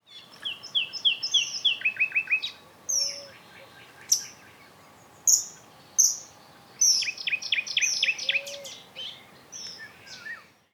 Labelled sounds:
Common Kingfisher (Alcedo atthis)
- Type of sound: call, flight call
- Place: Entroncamento da Ribeira da Assêca e Pego do Inferno, Tavira, Faro, Portugal
- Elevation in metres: 10
- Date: 2020-06-01 09:31
- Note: IRecorder: Zoom H1n Windscreen: Zoom WSU-1 Editing: Audacity (High-pass filter 250Hz/6dB, sound normalized to -3dB)